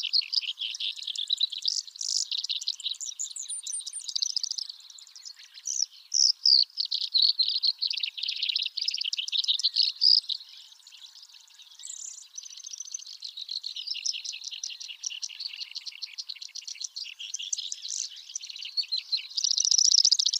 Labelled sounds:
Brewer's Sparrow (Spizella breweri)
- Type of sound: song